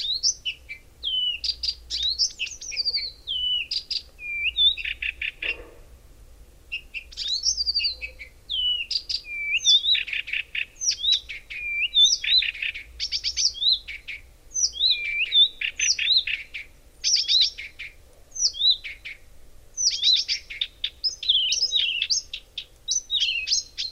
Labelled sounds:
Blyth's Reed Warbler (Acrocephalus dumetorum)